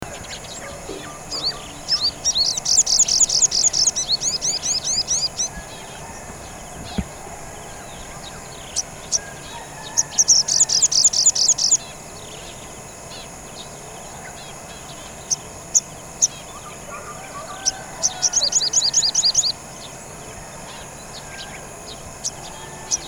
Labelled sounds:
Olive-backed Sunbird (Cinnyris jugularis)
- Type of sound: song
- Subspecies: ornatus
- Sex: male
- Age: adult
- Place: Kinabatangan District (near Kinabatangan), Bahagian Sandakan, Sabah, Malaysia
- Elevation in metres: 10
- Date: 2022-05-27 07:00